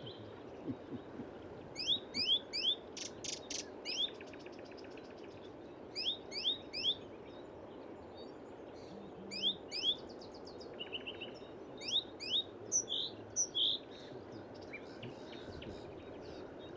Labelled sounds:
Blyth's Reed Warbler (Acrocephalus dumetorum)
- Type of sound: song